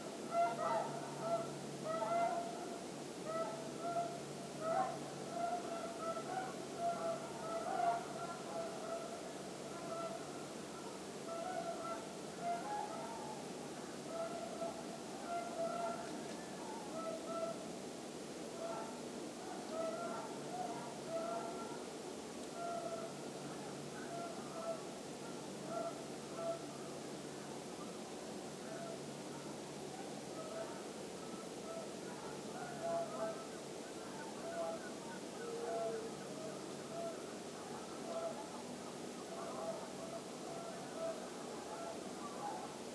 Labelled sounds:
Whooper Swan (Cygnus cygnus)